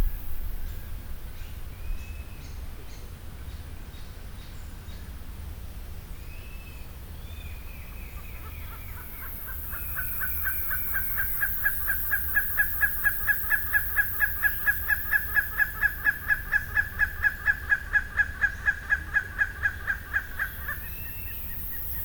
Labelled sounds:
Grey-headed Kite (Leptodon cayanensis)